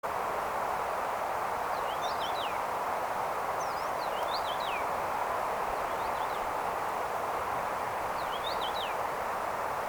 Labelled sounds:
Yellow-browed Warbler (Phylloscopus inornatus)
- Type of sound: call
- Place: Momskiy Natsional'nyy Ulus, Sakha Republic, Russian Federation
- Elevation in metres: 1200
- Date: 2021-06-27 02:30
- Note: 4 sec